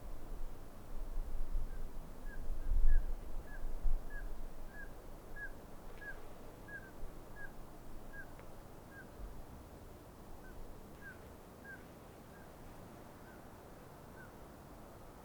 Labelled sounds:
Common Scoter (Melanitta nigra)
- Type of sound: nocturnal flight call
- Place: York, England, United Kingdom
- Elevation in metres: 20
- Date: 2021-03-21 21:40
- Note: Part of a large movement, 11 flocks recorded over this location